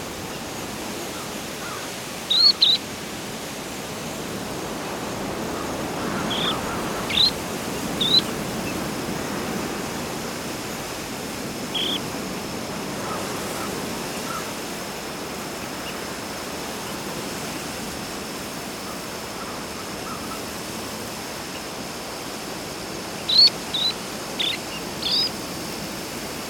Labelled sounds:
Least Sandpiper (Calidris minutilla)
- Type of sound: call